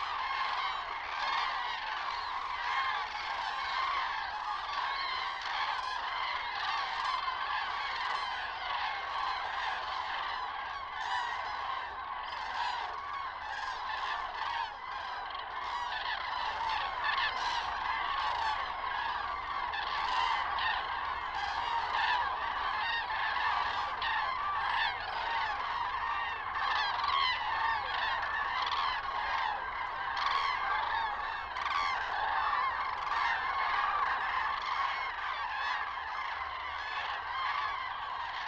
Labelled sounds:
Common Crane (Grus grus)